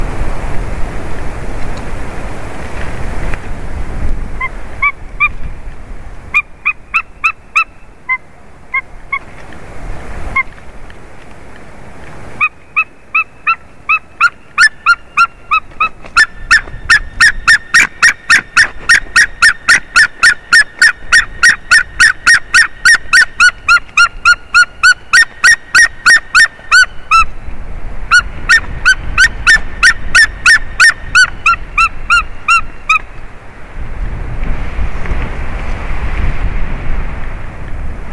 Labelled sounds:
White-tailed Eagle (Haliaeetus albicilla)
- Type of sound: song
- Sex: male
- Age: adult
- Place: Vecpils pagasts, Durbe Municipality, Latvia
- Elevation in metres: 70
- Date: 2021-03-06 13:07
- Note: The male sings his mating call. Recording is made with a video camera placed at the nest of a white-tailed sea eagle at the altitude of about 25 m above ground. Recording is not modified in any way. The microphone is placed under the nest and the mating took place on the nest. Habitat is a mixed forest with broadleaved and coniferous trees with some wetland